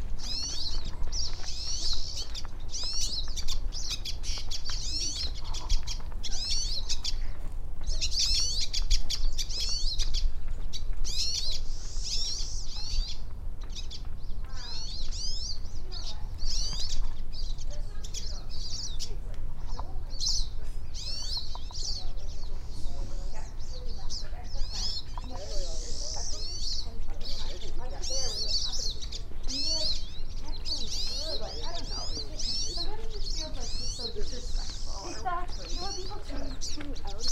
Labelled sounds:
Pine Siskin (Spinus pinus)